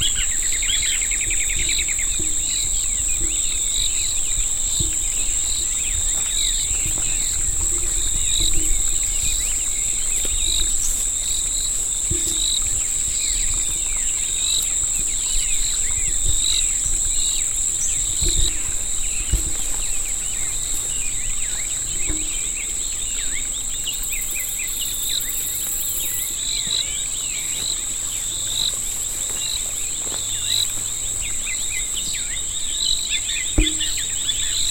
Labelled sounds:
Black-striped Sparrow (Arremonops conirostris)
- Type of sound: song